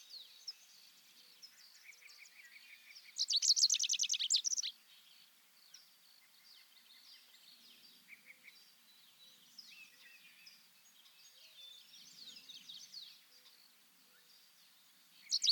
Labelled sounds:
Rufous-crowned Sparrow (Aimophila ruficeps)
- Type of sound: song